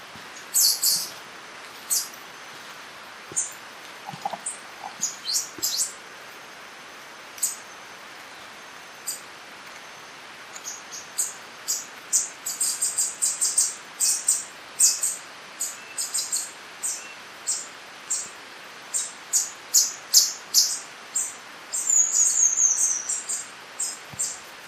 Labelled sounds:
Golden-crowned Warbler (Basileuterus culicivorus)
- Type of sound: call
- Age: adult
- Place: Pirenópolis, Goiás, Sítio lavrinhas, Brazil
- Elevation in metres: 1100
- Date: 2021-12-27 9:45